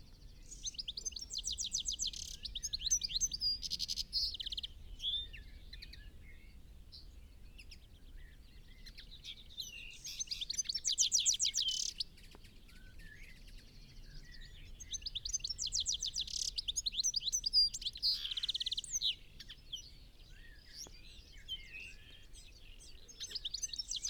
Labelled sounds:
European Goldfinch (Carduelis carduelis)
- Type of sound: song